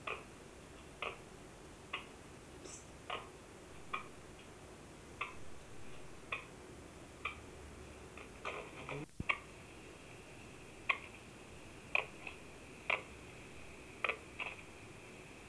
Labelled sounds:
Poecilimon inflatus